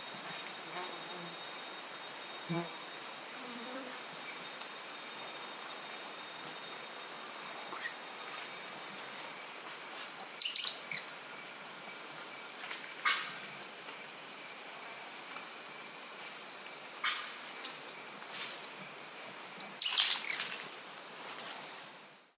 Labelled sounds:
Round-tailed Manakin (Ceratopipra chloromeros)
- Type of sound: call